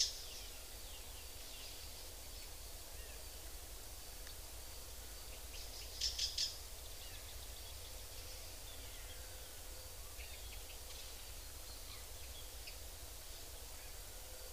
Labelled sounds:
Sardinian Warbler (Curruca melanocephala)
- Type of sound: call